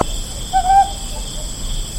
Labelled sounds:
Ryukyu Scops Owl (Otus elegans)
- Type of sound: song
- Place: Hong Kong, China
- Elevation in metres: 200
- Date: 2020-07-28 20:00
- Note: not firm ID